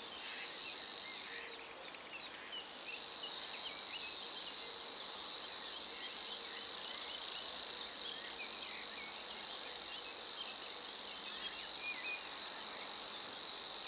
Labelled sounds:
Savi's Warbler (Locustella luscinioides)